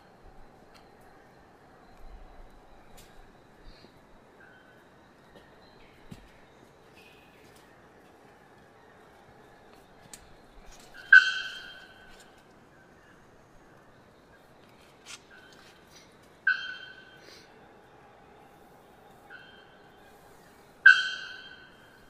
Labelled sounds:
Bare-throated Bellbird (Procnias nudicollis)
- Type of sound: song